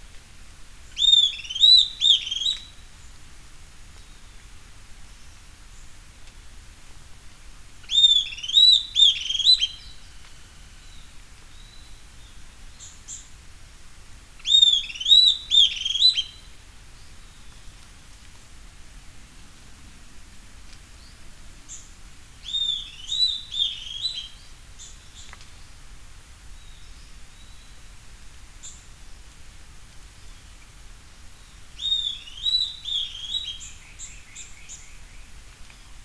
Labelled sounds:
Southern Antpipit (Corythopis delalandi)
- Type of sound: song